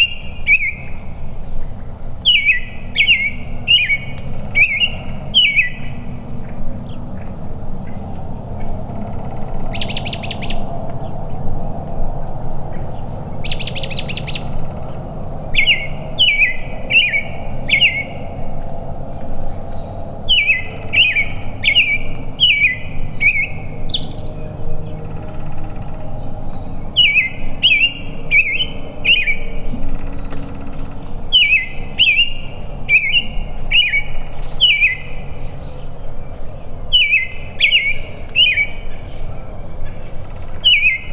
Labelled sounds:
American Robin (Turdus migratorius)
- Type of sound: song